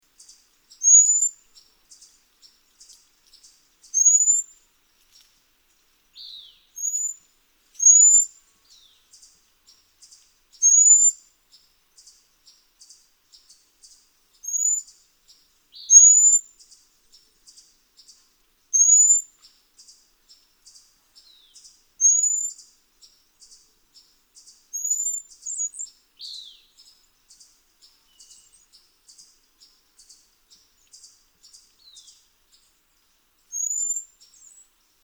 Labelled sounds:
Wrenthrush (Zeledonia coronata)
- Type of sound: call
- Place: Providencia Road, Cerro de la Muerte, San Jose, Costa Rica
- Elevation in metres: 3000
- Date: 2011-02-06 09:40
- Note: natural vocalization from two birds